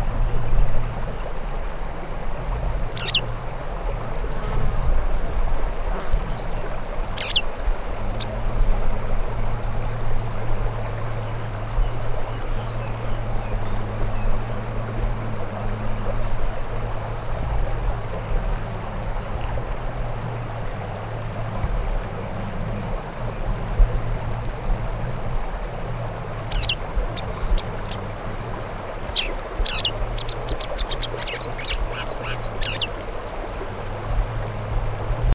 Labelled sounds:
White Wagtail (Motacilla alba)